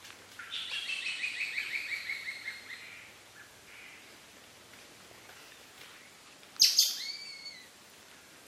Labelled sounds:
Elegant Woodcreeper (Xiphorhynchus elegans)
- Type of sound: call, song
- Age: adult
- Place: Feliz Natal, Fazenda Bahia, Mato Grosso, Brazil
- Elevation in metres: 360
- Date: 2023-02-22 9:20
- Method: in the hand